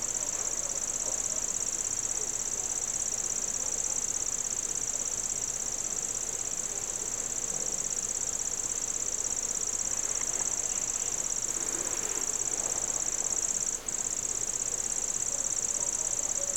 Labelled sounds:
Lanceolated Warbler (Locustella lanceolata)
- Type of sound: song